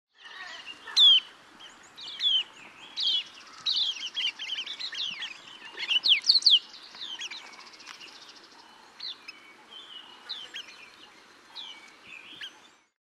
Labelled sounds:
Cape White-eye (Zosterops virens)
- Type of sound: call
- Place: Spioenkop Dam area, Kwazulu-Natal, South Africa
- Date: 2014-10-27 14:00